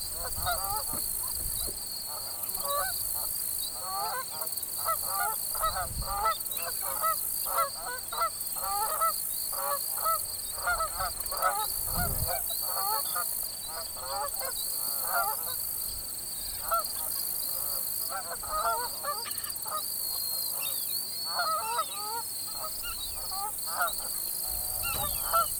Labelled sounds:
Canada Goose (Branta canadensis)
- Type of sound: call
- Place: Edwin B. Forsythe National Wildlife Refuge (near Galloway), Atlantic County, New Jersey, United States
- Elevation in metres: 0
- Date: 2011-08-23 13:45
- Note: Unmodified. Marshy habitat